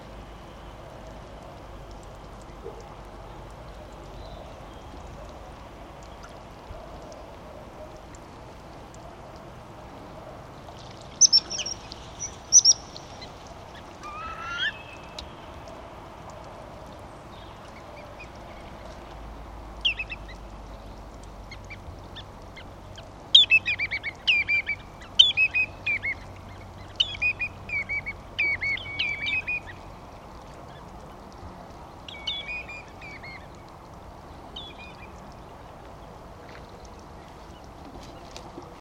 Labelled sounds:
Eurasian Curlew (Numenius arquata)
- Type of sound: call